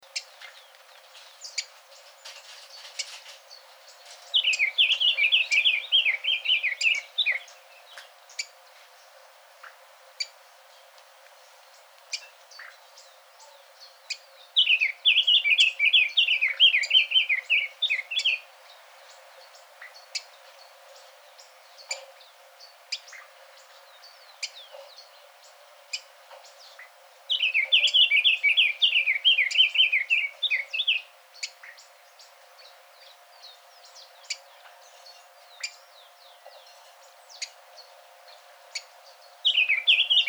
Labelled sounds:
Diademed Tanager (Stephanophorus diadematus)
- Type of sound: song
- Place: Parna Caparaó, Alto Caparaó, Minas Gerais, Brazil
- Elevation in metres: 2197
- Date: 2016-10-28 10:30
- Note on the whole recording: Spontaneous song